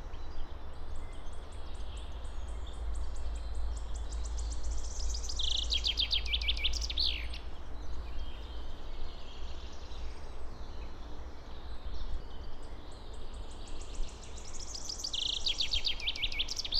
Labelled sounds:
Common Chaffinch (Fringilla coelebs)